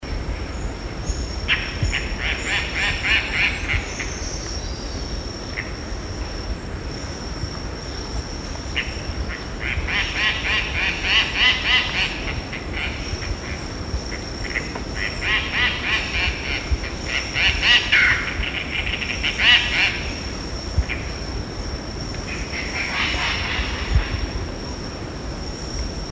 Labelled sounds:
Oriental Dollarbird (Eurystomus orientalis)
- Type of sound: call
- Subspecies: solomonensis
- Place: Solomon Islands Tawaitara 3 km E Kirakira, Makira, Solomon Islands
- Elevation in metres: 20
- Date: 2006-11-24 05:45